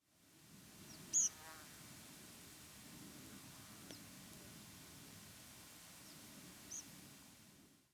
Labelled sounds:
Tree Pipit (Anthus trivialis)
- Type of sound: flight call
- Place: Trizac, Cantal, Auvergne-Rhône-Alpes, France
- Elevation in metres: 1300
- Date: 2017-08-28 09:30